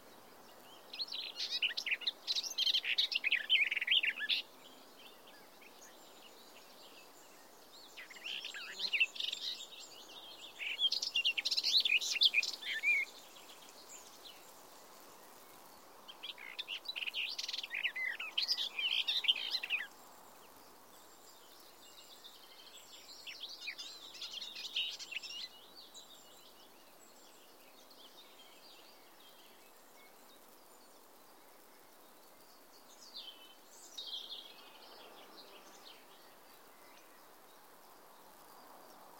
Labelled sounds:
Garden Warbler (Sylvia borin)
- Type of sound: song